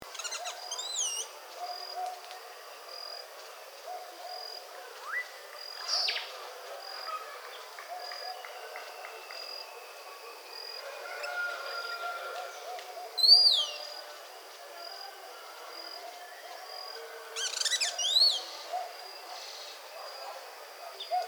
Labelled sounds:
One-colored Becard (Pachyramphus homochrous)
- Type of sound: song
- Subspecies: homochrous
- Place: near Zaruma, El Oro, Ecuador
- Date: 2007-12-29 16:50
- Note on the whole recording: songs from two of three males involved in an agressive interaction